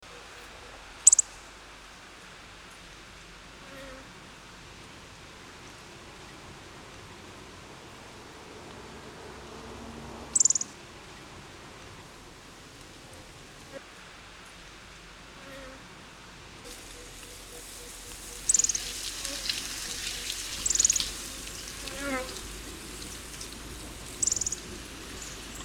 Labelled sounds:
Chestnut-crowned Sparrow-Weaver (Plocepasser superciliosus)
- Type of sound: call
- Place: Airport Road, Gambela, Ethiopia
- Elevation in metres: 500
- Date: 2014-12-16 09:20
- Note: calls from a single bird perched on a wire above tall, dense secondary dry forest